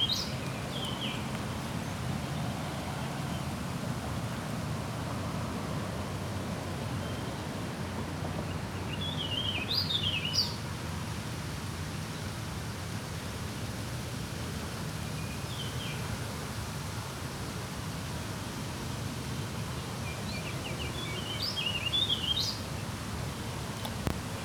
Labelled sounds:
Warbling Vireo (Vireo gilvus)
- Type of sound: song